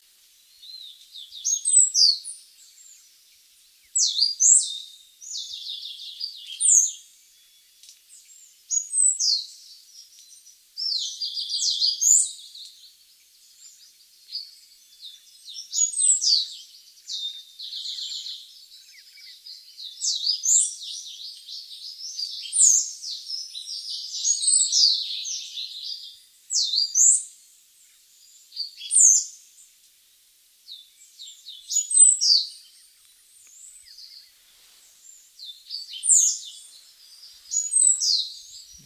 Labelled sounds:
Grey-browed Brushfinch (Arremon assimilis)
- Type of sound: song
- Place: Carpish Tunnel, Huánuco, Peru
- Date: 2008-07-31 07:40
- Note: ID certainty 100%. (Archiv. tape 534 side A track 56 seq. A)